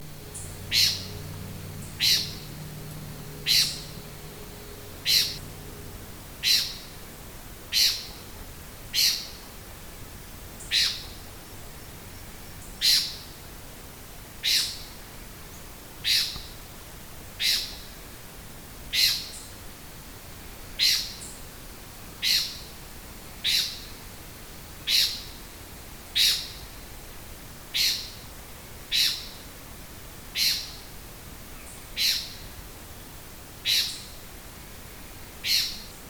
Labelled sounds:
Pale-browed Treehunter (Cichlocolaptes leucophrus)
- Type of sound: call
- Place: Reserva Biológica do Aguaí, Nova Veneza, Santa Catarina, Brazil
- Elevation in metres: 440
- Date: 2013-06-04 11:30
- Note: Foraging on bromeliads. Montane Forest